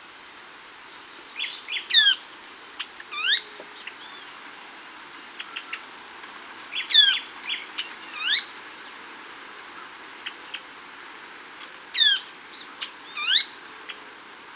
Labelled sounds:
White-lored Spinetail (Synallaxis albilora)
- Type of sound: song